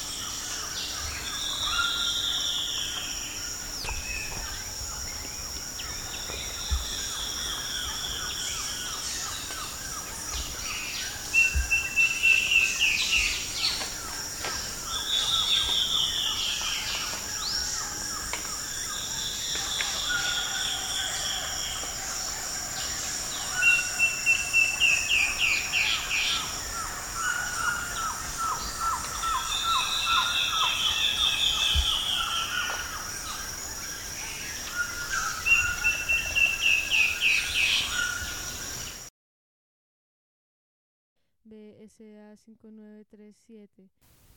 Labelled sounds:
Guianan Warbling Antbird (Hypocnemis cantator)